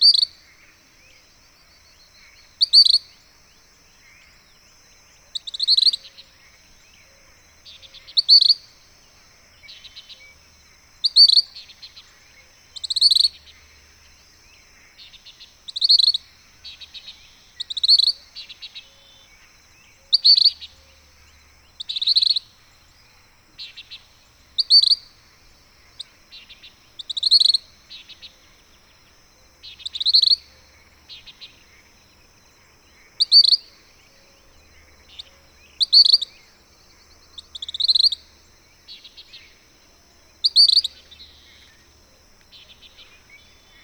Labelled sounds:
Grey Kingbird (Tyrannus dominicensis)
- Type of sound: dawn song